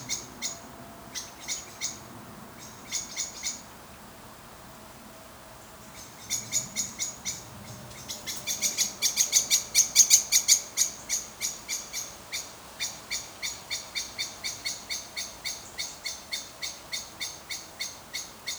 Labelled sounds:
Common Blackbird (Turdus merula)
- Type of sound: call